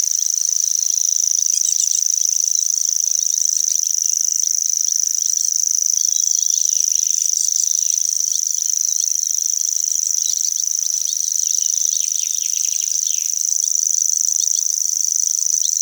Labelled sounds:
Common Grasshopper Warbler (Locustella naevia)
- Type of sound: song